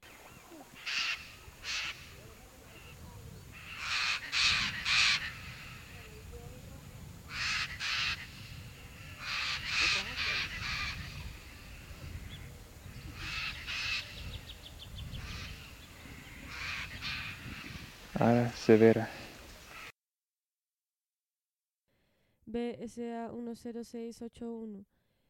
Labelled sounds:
Chestnut-fronted Macaw (Ara severus)
- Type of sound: song
- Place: Arauca, Arauca, Caño Limón, Colombia
- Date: 1991-01-28